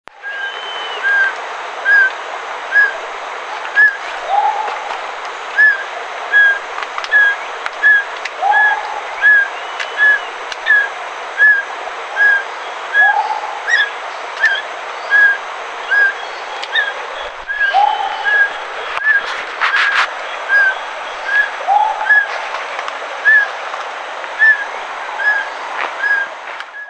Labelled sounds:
Black Bushbird (Neoctantes niger)
- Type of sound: song
- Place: Mitu, Vaupes (Amazonia), Colombia
- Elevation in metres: 190
- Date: 2019-01-13 16:00